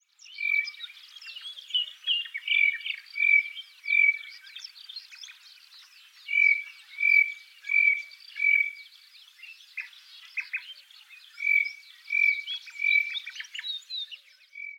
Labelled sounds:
Barred Wren-Warbler (Calamonastes fasciolatus)
- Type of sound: call
- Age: adult
- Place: Ditsobotla Local Municipality, Ngaka Modiri Molema, North West, South Africa
- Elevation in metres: 1500
- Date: 2020-01-28 07:30